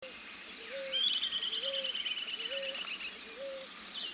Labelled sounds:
Short-crested Flycatcher (Myiarchus ferox)
- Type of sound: call
- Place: RPPN Estação Veracel, Porto Seguro, Bahia, Brazil
- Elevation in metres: 90
- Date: 2016-09-08 07:00
- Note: FCF01810 - Fonoteca Casa da Floresta